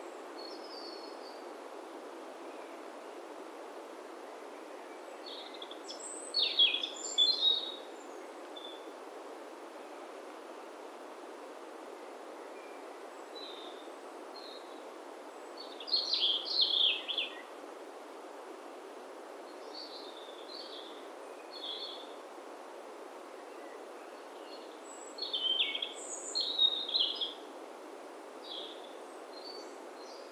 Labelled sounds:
European Robin (Erithacus rubecula)
- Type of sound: song